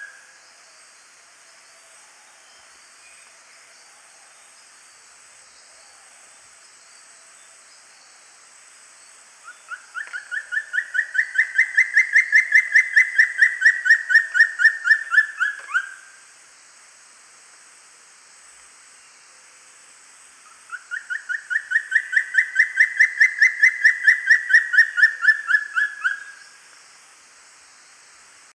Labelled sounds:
Buff-throated Woodcreeper (Xiphorhynchus guttatus)
- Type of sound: song